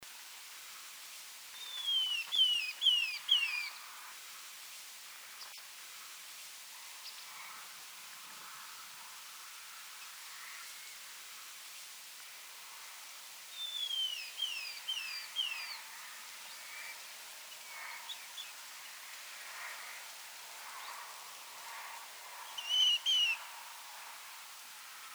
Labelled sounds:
Fulvous Babbler (Argya fulva)
- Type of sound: call
- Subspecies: maroccana
- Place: Damia, Province d'Errachidia, Drâa-Tafilalet, Morocco
- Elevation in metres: 850
- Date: 2022-10-12 12:03